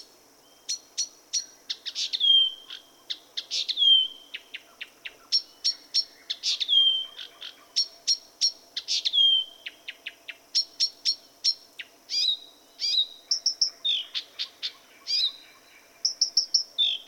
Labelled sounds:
Blyth's Reed Warbler (Acrocephalus dumetorum)